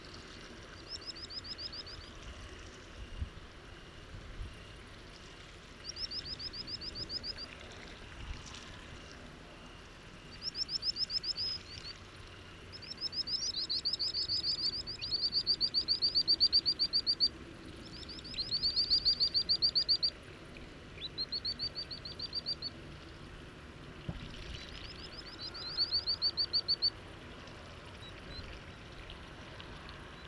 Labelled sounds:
Common Sandpiper (Actitis hypoleucos)
- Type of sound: call
- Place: Vendeuvre-du-Poitou, Vienne, Nouvelle-Aquitaine, France
- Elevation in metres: 100
- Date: 2016-08-18 21:00